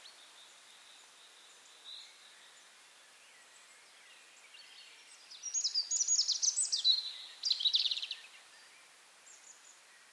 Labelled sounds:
European Robin (Erithacus rubecula)
- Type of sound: song